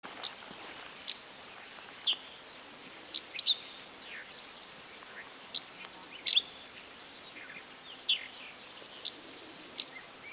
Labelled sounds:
Red-headed Bunting (Emberiza bruniceps)
- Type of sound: call
- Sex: male
- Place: Zhanakorgan District, Kyzylorda Province, Kazakhstan
- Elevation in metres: 360
- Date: 2014-05-03 07:30